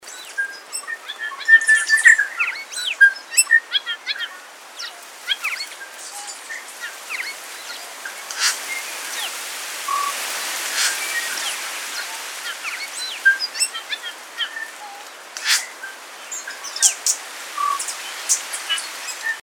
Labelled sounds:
New Zealand Bellbird (Anthornis melanura)
- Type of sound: call, song
- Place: Tiritiri Matangi Island, New Zealand
- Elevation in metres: 60
- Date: 2014-11-12 12:00